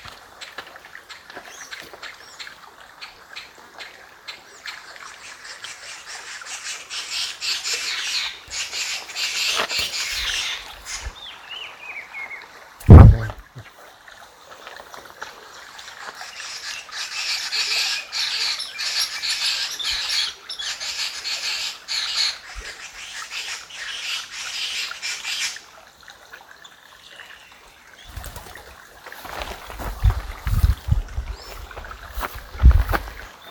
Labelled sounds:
Rufous-browed Peppershrike (Cyclarhis gujanensis)
- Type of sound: song